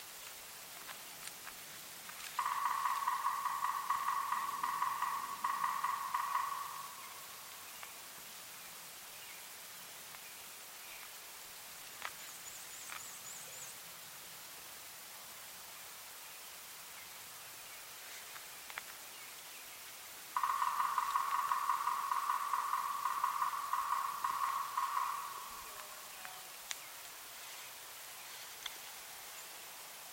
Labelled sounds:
Yellow-bellied Sapsucker (Sphyrapicus varius)
- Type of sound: drumming
- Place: Agatha A. Durland Scout Reservation, Putnam Valley, New York, United States
- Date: 2013-04-27 6:50